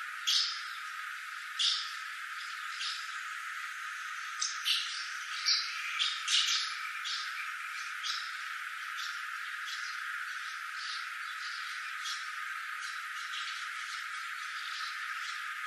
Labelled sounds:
Common House Martin (Delichon urbicum)